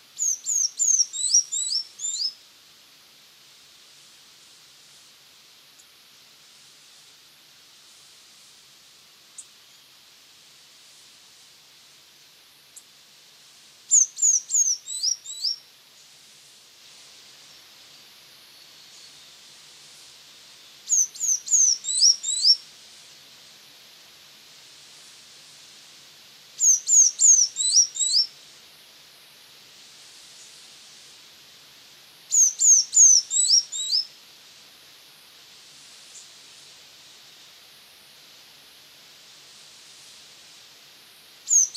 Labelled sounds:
Chestnut-headed Tanager (Thlypopsis pyrrhocoma)